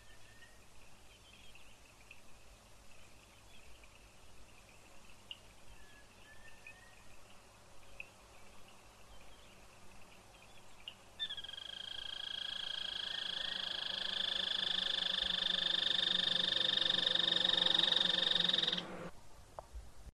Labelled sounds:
Trilling Tapaculo (Scytalopus parvirostris)
- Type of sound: song